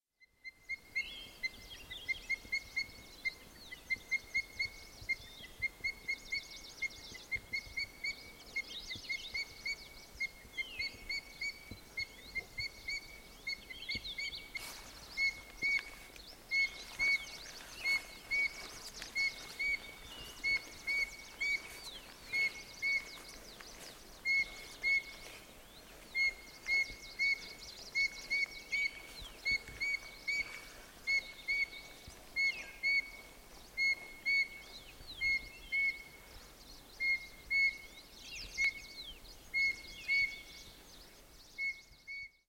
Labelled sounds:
Chinese Monal (Lophophorus lhuysii)
- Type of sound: call
- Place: Wolong-Balangshan Rd, tunnel area, Sichuan, China
- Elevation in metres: 3500
- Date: 2015-05-27 07:30
- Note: Male calling from ground amidst alpine shrubbery from slope above km92 tunnel. Seen well; several in area. Same bird as featured in XC285232